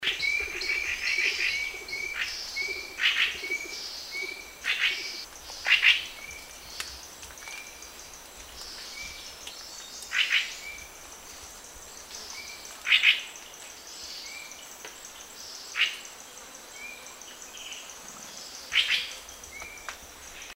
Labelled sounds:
Long-billed Bernieria (Bernieria madagascariensis)
- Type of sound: call
- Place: Chez Arol, Masoala NP, Madagascar
- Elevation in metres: 200
- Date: 2013-12-06 09:00